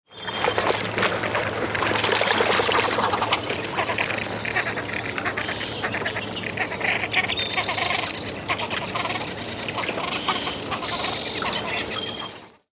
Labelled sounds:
Cinnamon Teal (Spatula cyanoptera)
- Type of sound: flight call
- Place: Salton Sea rock wall, Calipatria, Imperial Co, California, United States
- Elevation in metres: -70
- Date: 2018-02-06 09:19
- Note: several took flight